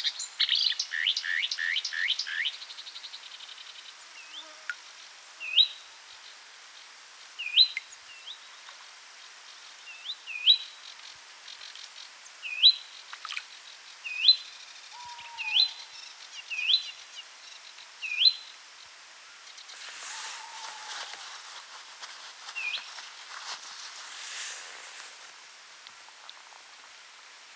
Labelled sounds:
Marsh Warbler (Acrocephalus palustris)
- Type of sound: song